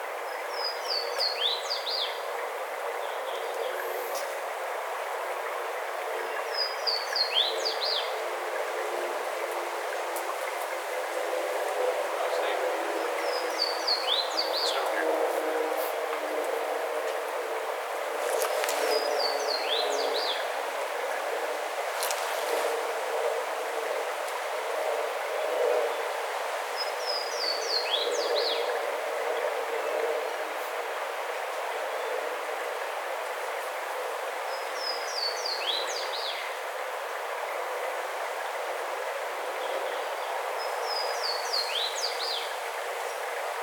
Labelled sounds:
Swainson's Warbler (Limnothlypis swainsonii)
- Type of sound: song
- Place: Sandy Hook, Monmouth Co., NJ, United States
- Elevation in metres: 0
- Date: 2021-04-23 07:30
- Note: Skulking along bike path near Nike Radar